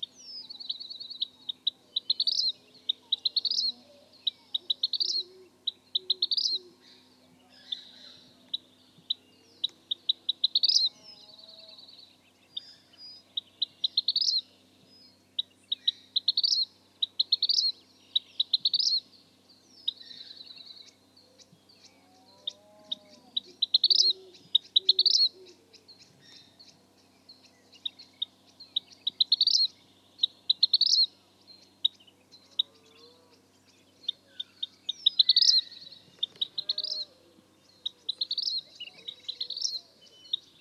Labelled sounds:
Vermilion Flycatcher (Pyrocephalus obscurus)
- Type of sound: dawn song